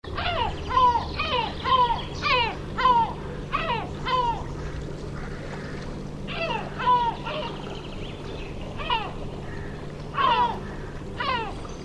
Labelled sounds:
Yellow-legged Gull (Larus michahellis)
- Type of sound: call
- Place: Spezzano della Sila, Province of Cosenza, Calabria, Italy
- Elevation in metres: 1100
- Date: 2015-06-30 08:30